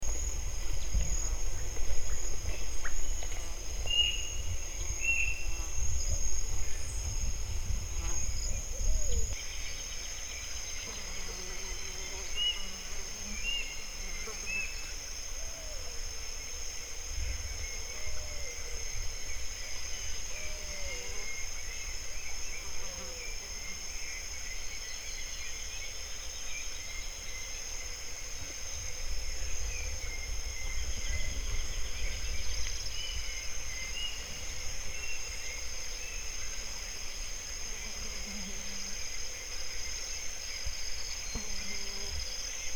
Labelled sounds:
White-throated Woodcreeper (Xiphocolaptes albicollis)
- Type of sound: song
- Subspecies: albicollis
- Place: Forestal Belga (Cruce Caballero), San Pedro, Misiones, Argentina
- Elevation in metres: 420
- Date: 2019-10-13 10:00